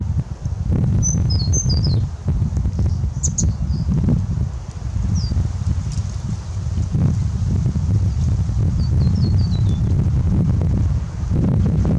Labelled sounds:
Scarlet Myzomela (Myzomela sanguinolenta)
- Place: Panboola Wetlands, Bega Valley Shire Council, New South Wales, Australia
- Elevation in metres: 0
- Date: 2020-10-05 09:00